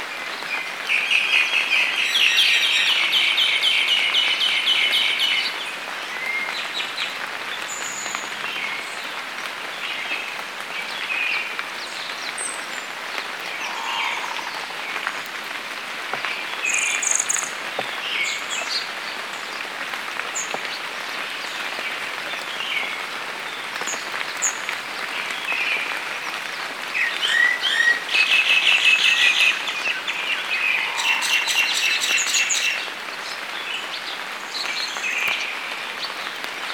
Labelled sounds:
Common Myna (Acridotheres tristis)